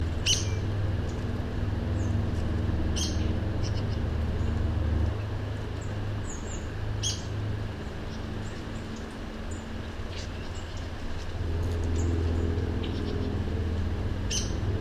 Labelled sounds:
Arizona Woodpecker (Leuconotopicus arizonae)
- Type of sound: call
- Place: Los Mazos RMO, Casimiro Castillo, Jalisco, Mexico
- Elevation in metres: 1700
- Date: 2017-01-09 10:00
- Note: wildtronics mono amplified dr05 oak forest